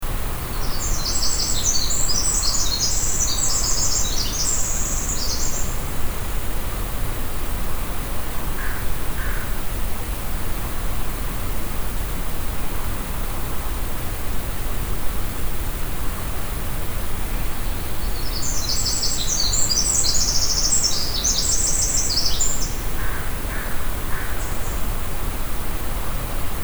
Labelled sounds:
Pacific Wren (Troglodytes pacificus)
- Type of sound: song
- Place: UBC campus, north shore, Vancouver, BC, Canada
- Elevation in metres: 50
- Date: 2009-07-29 7:00